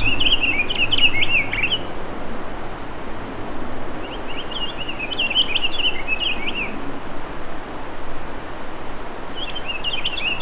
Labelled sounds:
Pine Grosbeak (Pinicola enucleator)
- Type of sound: song